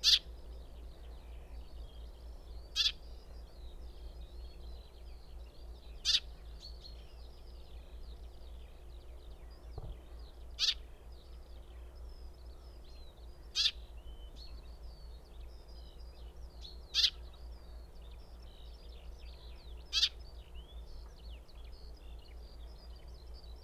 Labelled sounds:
Eurasian Tree Sparrow (Passer montanus)
- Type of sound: call